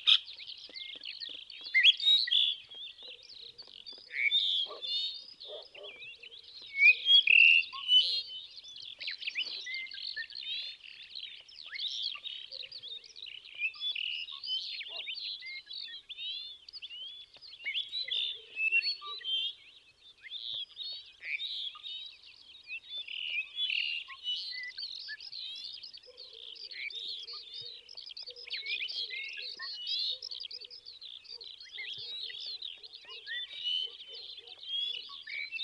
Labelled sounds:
Dupont's Lark (Chersophilus duponti)